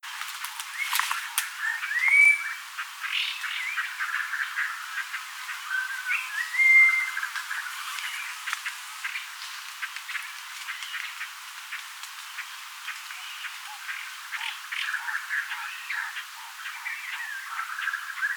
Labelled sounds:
Tanzanian Illadopsis (Illadopsis distans)
- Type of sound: call, song
- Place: Jozani Forest NP, Kusini, Unguja South Region, Tanzania
- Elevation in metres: 20
- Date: 2021-01-31 08:29